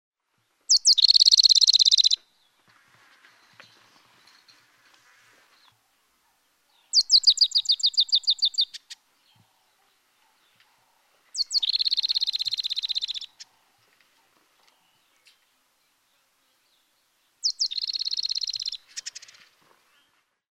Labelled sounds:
Dusky Sunbird (Cinnyris fuscus)